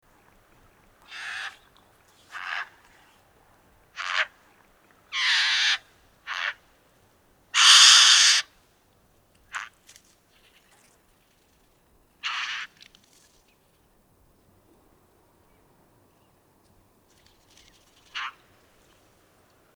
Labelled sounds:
Spotted Bowerbird (Chlamydera maculata)
- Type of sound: call
- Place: Eulo Bore, Queensland, Australia
- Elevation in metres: 190
- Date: 2016-01-07 07:35
- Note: a few calls from the same bird as in XC329755